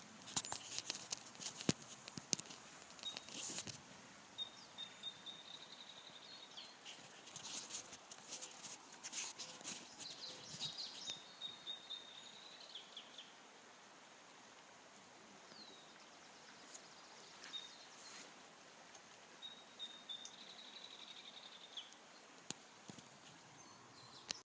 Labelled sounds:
Abert's Towhee (Melozone aberti)
- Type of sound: song